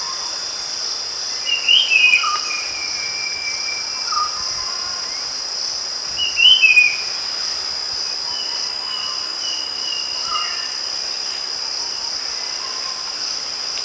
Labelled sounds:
Brown-capped Babbler (Pellorneum fuscocapillus)
- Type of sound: song
- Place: Thurusevana Road, Ratnapura, Sabaragamuwa Province, Sri Lanka
- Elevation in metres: 320
- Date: 2007-03-05 07:30
- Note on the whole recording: One close to ground along forest road above Koskulana River